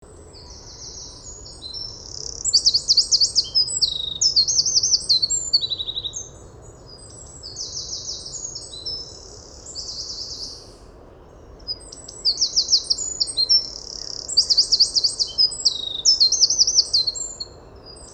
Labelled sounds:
Eurasian Wren (Troglodytes troglodytes)
- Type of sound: song
- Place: Paris, Paris, Île-de-France, France
- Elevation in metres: 50
- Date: 2013-06-14 07:30
- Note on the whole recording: individu 3